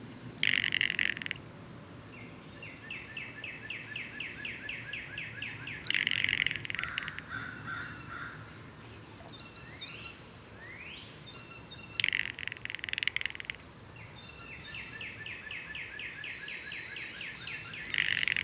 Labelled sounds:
Blue Jay (Cyanocitta cristata)
- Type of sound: Call
- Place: Lion's Den, Ozaukee County, Wisconsin, United States
- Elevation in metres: 188
- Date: 2012-04-14 09:00
- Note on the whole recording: Rattle call